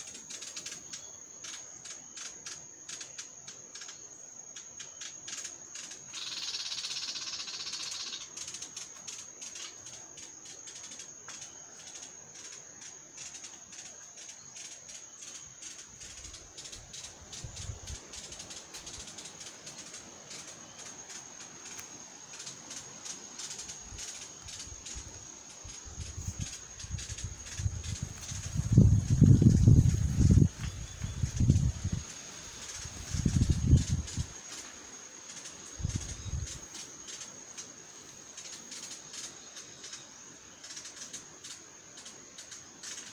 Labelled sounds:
Bay Wren (Cantorchilus nigricapillus)
- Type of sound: call